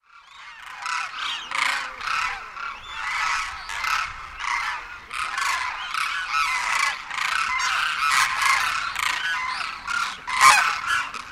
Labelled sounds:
Demoiselle Crane (Grus virgo)
- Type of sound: call, flight call
- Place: Khichan, Jodhpur, Rajasthan, India
- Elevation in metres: 220
- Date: 2016-12-26 10:00
- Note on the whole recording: Birds calling as small groups flew over and departed from feeding site